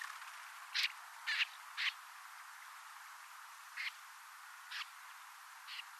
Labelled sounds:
Common Snipe (Gallinago gallinago)
- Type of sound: 3 birds take off., flight call
- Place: Gatteville-le-Phare, Manche, Normandie, France
- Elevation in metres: 0
- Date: 2018-11-12 17:00
- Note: High Pass Filter 1.7k